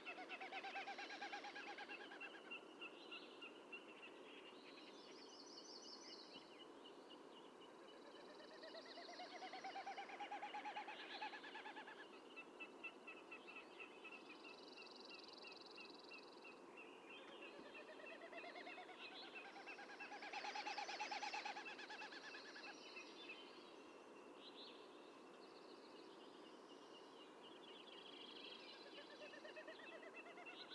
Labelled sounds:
Wilson's Snipe (Gallinago delicata)
- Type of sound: song